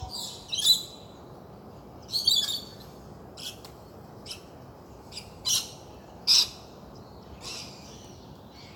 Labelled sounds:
Red-collared Lorikeet (Trichoglossus rubritorquis)
- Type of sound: call
- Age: adult
- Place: Charles Darwin University, Darwin Municipality, Northern Territory, Australia
- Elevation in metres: 10
- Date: 2021-04-16 07:57
- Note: calls made from single bird atop a eucalypt